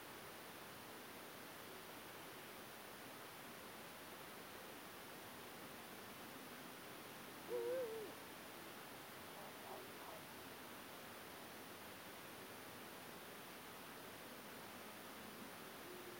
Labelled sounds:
Eurasian Eagle-Owl (Bubo bubo)
- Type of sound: song